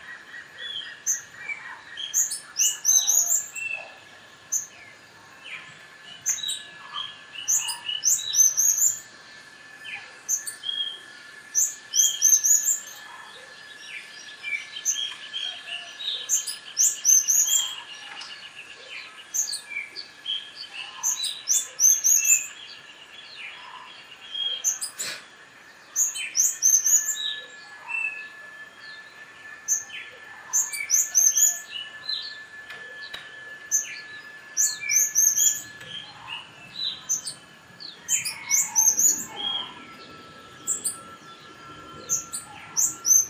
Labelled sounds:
Crowned Slaty Flycatcher (Griseotyrannus aurantioatrocristatus)
- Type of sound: song